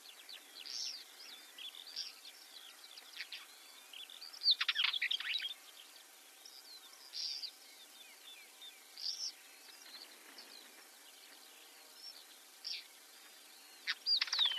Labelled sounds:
Northern Wheatear (Oenanthe oenanthe)
- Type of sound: song